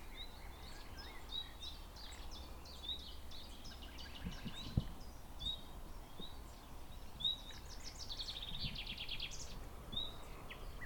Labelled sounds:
Common Nightingale (Luscinia megarhynchos)
- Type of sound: alarm call